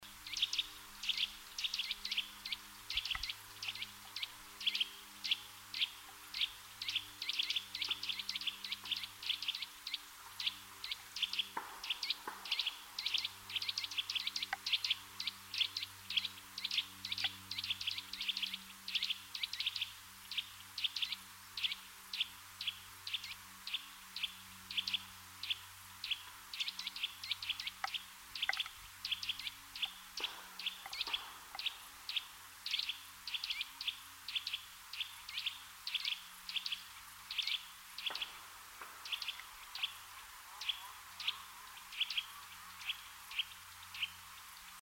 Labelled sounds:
Eurasian Nuthatch (Sitta europaea)
- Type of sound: call
- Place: Meadow Nannhofen, Oberbayern, Bayern, Germany
- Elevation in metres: 550
- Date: 2017-09-09 11:00
- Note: This record continues in XC385704 with an alarm call. Great Spotted woodpecker perching on top of tree less than 2 meters from the Nuthatch(s) . Editing: High-pass filter, cutoff frequency 1kHz, some amplification. Equipment: Olympus WS-822 digital recorder with Audio-technica ATR 6550 shotgun